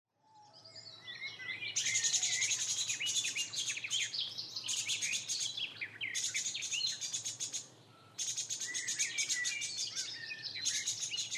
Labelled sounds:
Song Thrush (Turdus philomelos)
- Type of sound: alarm call
- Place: Hjälstaviken, Uppland, Sweden
- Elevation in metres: 50
- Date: 2012-06-03 19:50